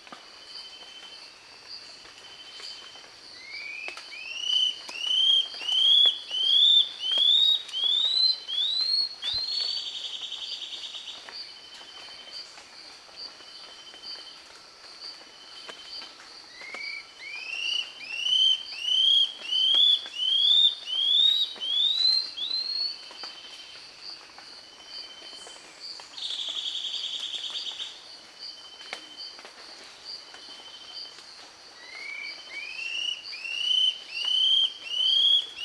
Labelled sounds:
Xingu Scale-backed Antbird (Willisornis vidua)
- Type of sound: song